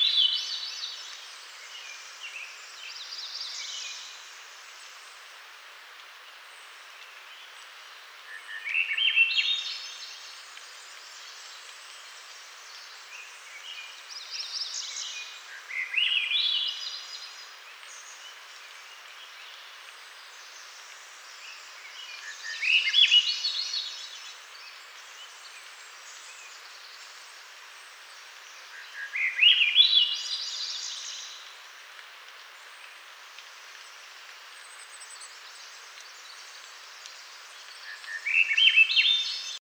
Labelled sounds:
Swainson's Thrush (Catharus ustulatus)
- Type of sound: song